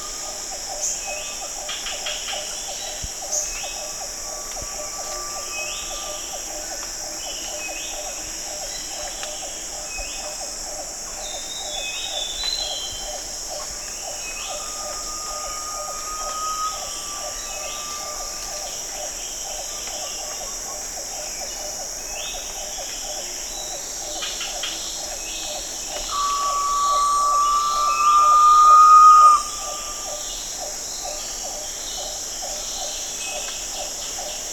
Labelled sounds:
Black-crowned Pitta (Erythropitta ussheri)
- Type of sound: song